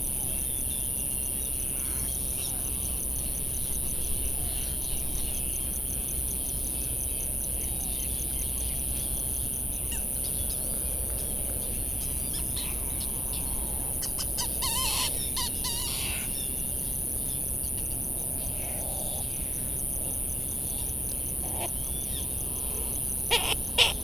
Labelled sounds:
Bonin Petrel (Pterodroma hypoleuca)